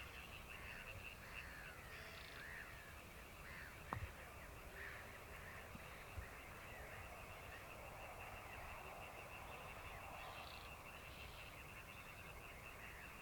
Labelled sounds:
Baillon's Crake (Zapornia pusilla)
- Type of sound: song